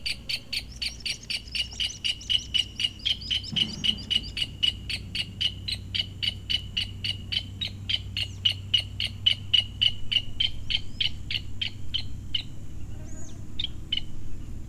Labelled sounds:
Russet-crowned Crake (Rufirallus viridis)
- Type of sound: call
- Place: Nueva Esperanza, Pando, BO, Bolivia
- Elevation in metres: 150
- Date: 2005-11-05 16:05
- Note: Habitat: Grassy area in middle of village. Weather: Hot, humid. Perch height: 5m. Id-ed by: Voice+sight. Sex of main vocalizer: M?. Number vocalizing: 1